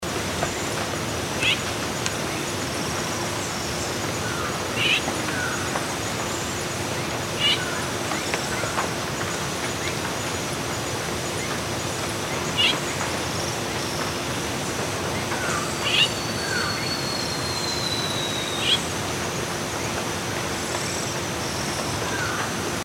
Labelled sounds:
Makira Starling (Aplonis dichroa)
- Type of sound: call
- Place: lower Baranaigasi Ridge, Makira, Solomon Islands
- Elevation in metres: 350
- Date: 2006-12-09 06:12
- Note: Not seen. Id?. Also unidentified bird (high-pitched call). Tape ref. B 98-102